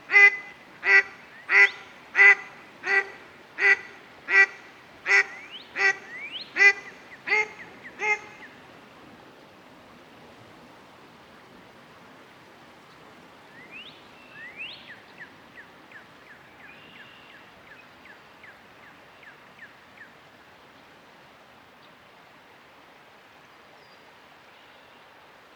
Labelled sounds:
Mallard (Anas platyrhynchos)
- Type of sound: call